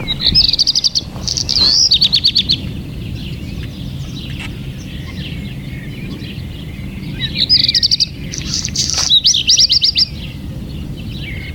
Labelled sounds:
Common Redstart (Phoenicurus phoenicurus)
- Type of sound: aberrant, song
- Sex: male
- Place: Wenslingen, Sissach, Basel-Landschaft, Switzerland
- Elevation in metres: 550
- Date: 2019-05-01 10:30